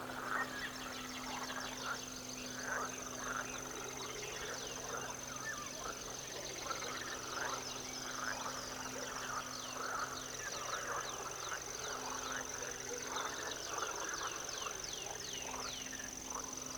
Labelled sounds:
Common Grasshopper Warbler (Locustella naevia)
- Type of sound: song